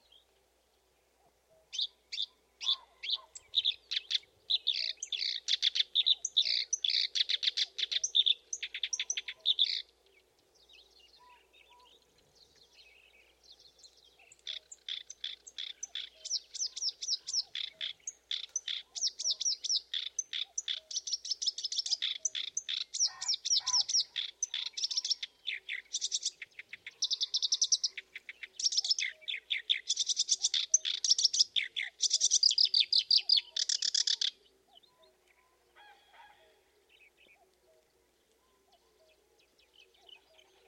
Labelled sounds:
Black-browed Reed Warbler (Acrocephalus bistrigiceps)
- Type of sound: song